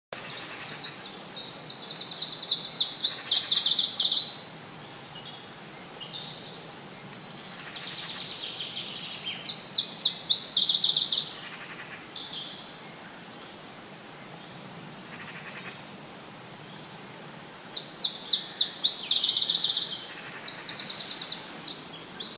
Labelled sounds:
Iberian Chiffchaff (Phylloscopus ibericus)
- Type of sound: song
- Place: Prussia Cove, Cornwall, England, United Kingdom
- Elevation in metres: 40
- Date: 2017-05-18 07:23